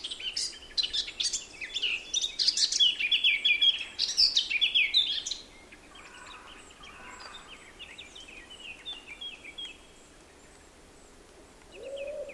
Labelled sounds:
Eurasian Blackcap (Sylvia atricapilla)
- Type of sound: song